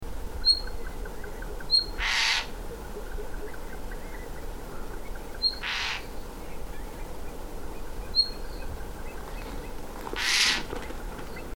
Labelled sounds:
Chestnut-bellied Rock Thrush (Monticola rufiventris)
- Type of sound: call
- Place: Chopta, Chamoli, Uttarakhand, India
- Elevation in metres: 2900
- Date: 2016-04-12 07:30